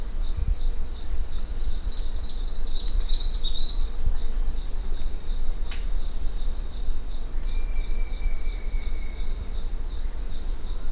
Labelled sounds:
White-bibbed Antbird (Myrmoderus loricatus)
- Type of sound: song
- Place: Macarani, Bahia, Brazil
- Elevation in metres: 400
- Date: 2016-09-24 17:30